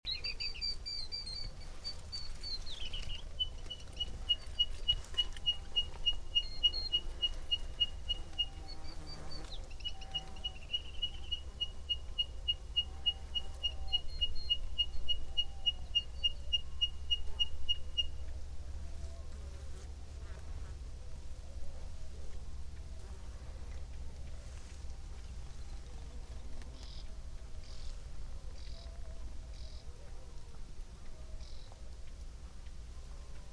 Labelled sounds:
Cricket Warbler (Spiloptila clamans)
- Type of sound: call, song
- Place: Oued Jenna, Aousserd road, Morocco
- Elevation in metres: 280
- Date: 2017-03-11 08:30
- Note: Song and calls from a pair in Acacia parkland with scattered scrub and grasses